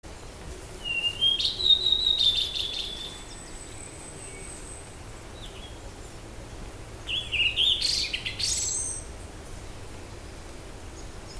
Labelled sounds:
Blue-and-white Flycatcher (Cyanoptila cyanomelana)
- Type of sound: song
- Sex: male
- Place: Gornyy Khutor, Chernigovskiy rayon, Primorskiy kray, Russian Federation
- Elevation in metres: 180
- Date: 2015-05-02 19:30